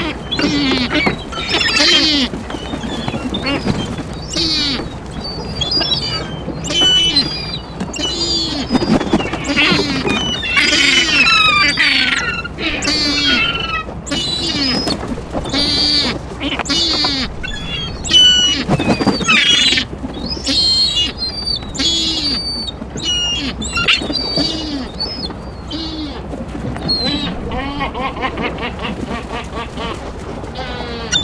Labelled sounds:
Caspian Gull (Larus cachinnans)
- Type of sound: call